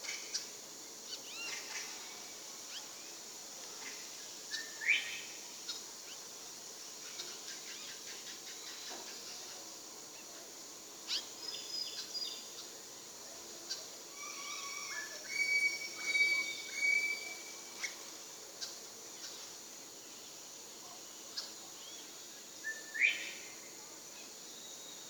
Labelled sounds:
Spot-bellied Bobwhite (Colinus leucopogon)
- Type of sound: call